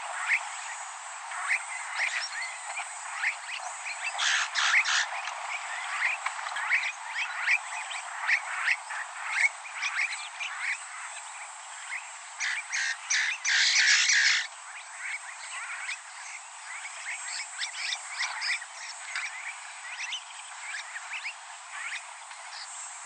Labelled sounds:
Wattled Starling (Creatophora cinerea)
- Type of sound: call
- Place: Arusha Region, Tanzania
- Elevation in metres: 1600
- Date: 2018-06-12 11:00